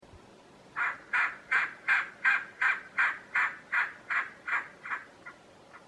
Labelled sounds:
Imperial Snipe (Gallinago imperialis)
- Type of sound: alarm call, call
- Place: Yanacocha (Jocotoco reserv) Quito Ecuador, Ecuador
- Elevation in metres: 3500
- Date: 2020-12-05 06:30